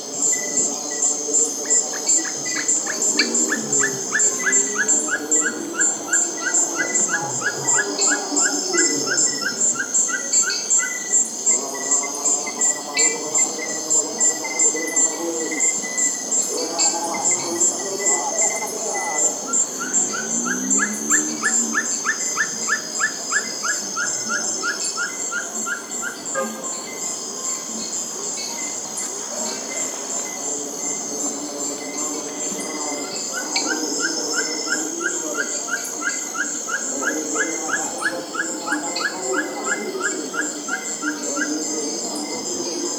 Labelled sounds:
Ferruginous Pygmy Owl (Glaucidium brasilianum)
- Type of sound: song, subsong
- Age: adult
- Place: Aruá - Observação de aves e natureza, Mata de São João, Bahia, Brazil
- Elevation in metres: 40
- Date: 2024-04-05 20:00
- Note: excuse the loud music in the distance. near urban environ